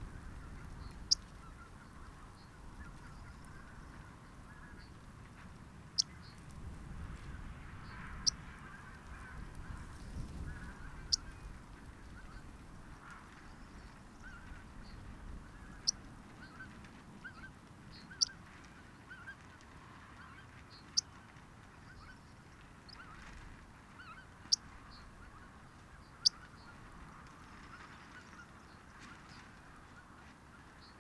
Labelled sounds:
Corn Bunting (Emberiza calandra)